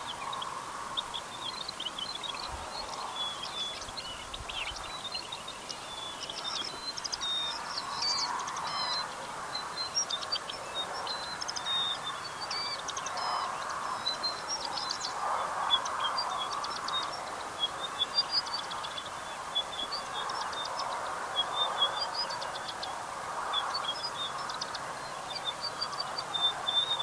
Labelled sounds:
Melodious Lark (Mirafra cheniana)
- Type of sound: song